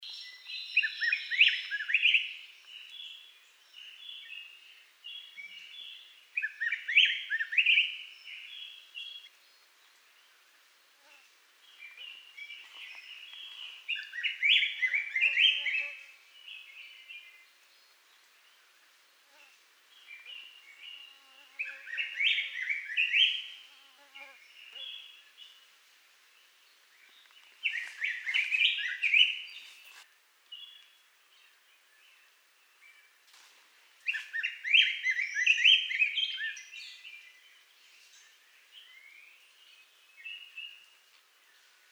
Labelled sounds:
Yellow Grosbeak (Pheucticus chrysopeplus)
- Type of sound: song
- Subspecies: aurantiacus
- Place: Campamento El Triunfo, Chiapas, Mexico
- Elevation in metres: 1900
- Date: 2015-03-23 18:02
- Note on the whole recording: not seen; from the canopy of forest near the clearing edge; possibly one recorded before; interval shortened about 1:07